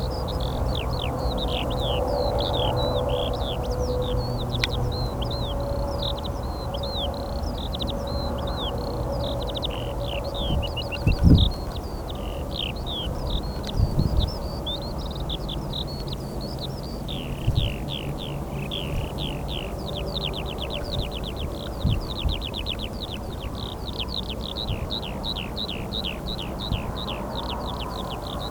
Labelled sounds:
Eurasian Skylark (Alauda arvensis)
- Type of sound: song